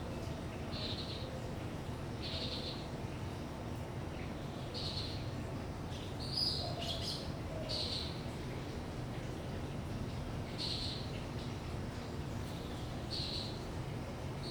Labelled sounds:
Antillean Nighthawk (Chordeiles gundlachii)
- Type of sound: call